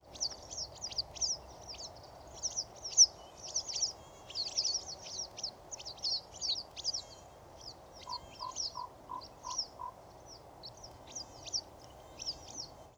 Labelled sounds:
Western Yellow Wagtail (Motacilla flava)
- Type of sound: flight call
- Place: Degernäs, Umeå, Västerbottens län, Sweden
- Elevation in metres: 10
- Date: 2019-08-14 09:00